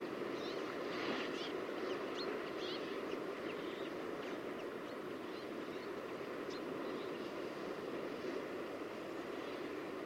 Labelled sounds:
Brambling (Fringilla montifringilla)
- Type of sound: call
- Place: Landsort, Sweden
- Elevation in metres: 40
- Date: 2012-10-22
- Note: Calls from migrating bird